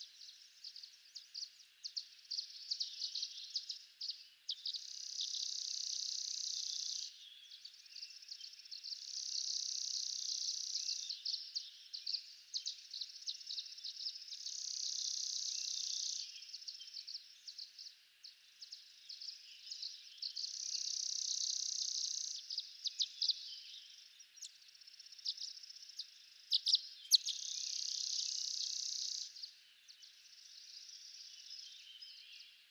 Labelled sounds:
Chipping Sparrow (Spizella passerina)
- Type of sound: song